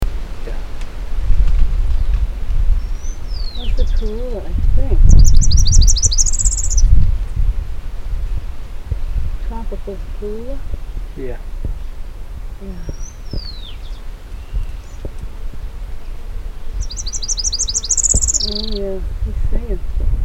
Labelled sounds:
Tropical Parula (Setophaga pitiayumi)
- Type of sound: song
- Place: Tena, Laguna de pedro palo, Cundinamarca, Colombia
- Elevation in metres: 1900
- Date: 2009-09-26 08:00